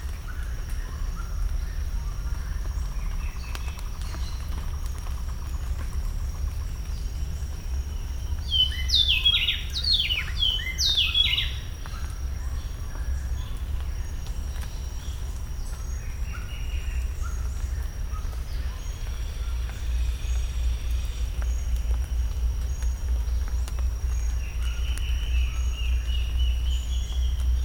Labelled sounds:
Rufous-breasted Wren (Pheugopedius rutilus)
- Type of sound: song